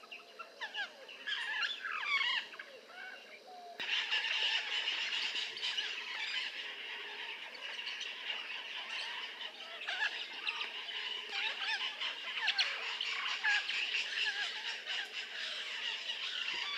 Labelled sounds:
White-fronted Amazon (Amazona albifrons)
- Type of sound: call